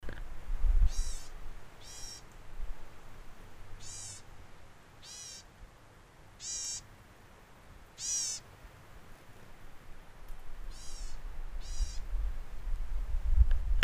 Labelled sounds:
Black-capped Gnatcatcher (Polioptila nigriceps)
- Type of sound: call
- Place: Proctor Rd, Pima County, Arizona, United States
- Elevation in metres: 1300
- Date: 2017-03-14 17:00
- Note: Male; calling naturally in a known breeding area